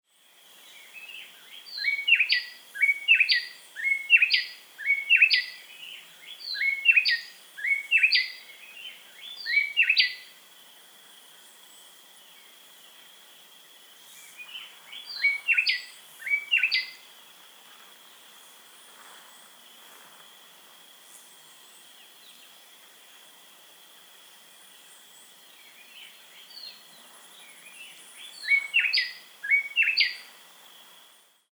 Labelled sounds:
Grey-breasted Wood Wren (Henicorhina leucophrys)
- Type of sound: song
- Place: Reserva Rio Blanco, Aguas de Manizales, Manizales, Colombia
- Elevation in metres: 2200
- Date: 2017-02-04 06:08